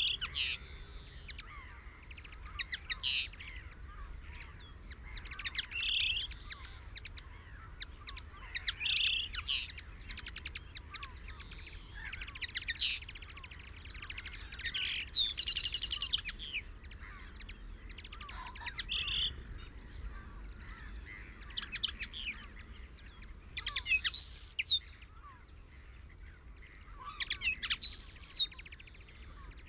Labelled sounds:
Common Linnet (Linaria cannabina)